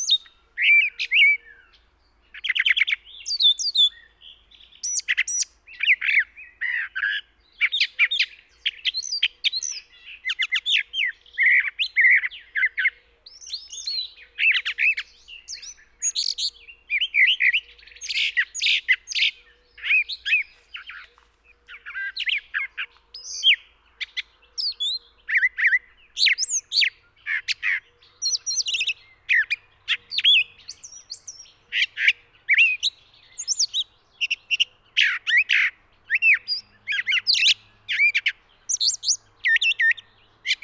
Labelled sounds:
Brown Thrasher (Toxostoma rufum)
- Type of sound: song